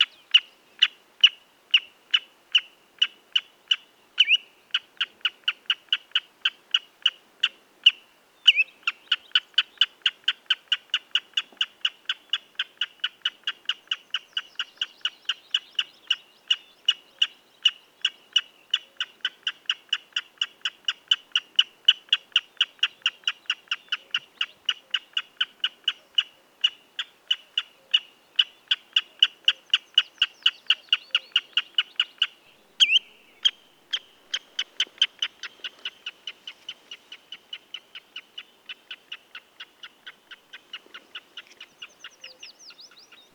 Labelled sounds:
Spotted Redshank (Tringa erythropus)
- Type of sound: alarm call